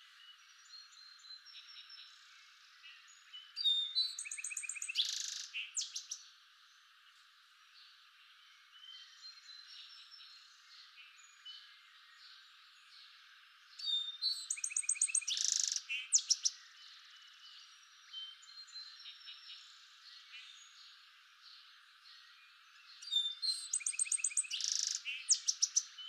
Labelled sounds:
Song Sparrow (Melospiza melodia)
- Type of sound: song